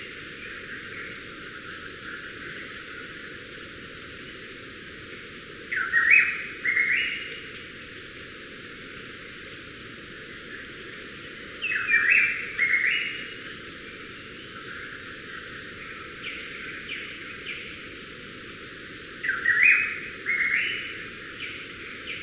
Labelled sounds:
Fülleborn's Boubou (Laniarius fuelleborni)
- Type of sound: call